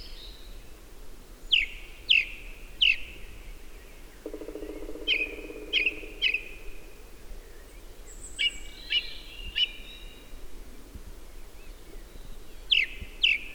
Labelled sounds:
Ring Ouzel (Turdus torquatus)
- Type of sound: song